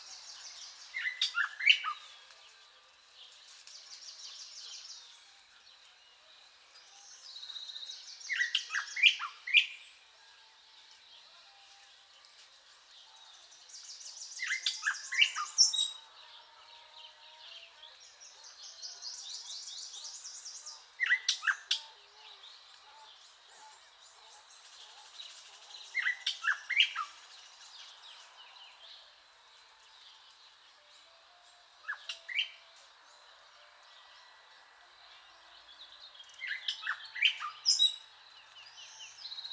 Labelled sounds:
Blue Mockingbird (Melanotis caerulescens)
- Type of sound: song
- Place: SAn Agustin Etla, Lombriabono, Mexico
- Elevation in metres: 1700
- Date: 2023-06-04 08:46